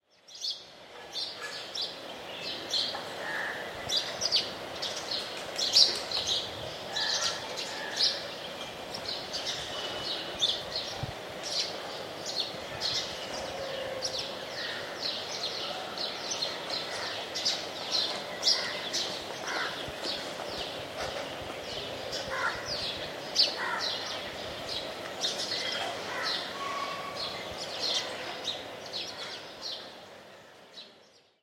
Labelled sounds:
House Sparrow (Passer domesticus)
- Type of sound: call
- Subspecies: indicus
- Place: Kothrud, Pune, Maharashtra, India
- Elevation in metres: 600
- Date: 2011-01-18 07:11